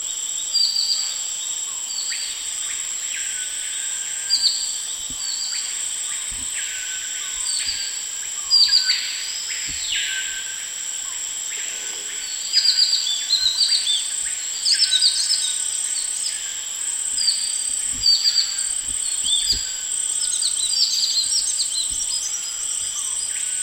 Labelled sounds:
Red-billed Pied Tanager (Lamprospiza melanoleuca)
- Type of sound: song
- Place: 'piste Armontabo', piste de Saut Maripa, Saint-Georges, French Guiana
- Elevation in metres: 90
- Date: 2019-01-26 11:00